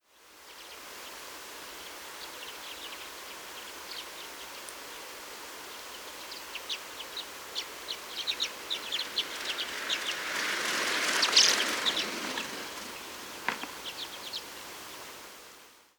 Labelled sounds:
Common Redpoll (Acanthis flammea)
- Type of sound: flight call
- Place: Sandvika, Lierne, Trøndelag, Norway
- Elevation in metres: 480
- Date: 2021-10-22 13:05
- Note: Migrating groups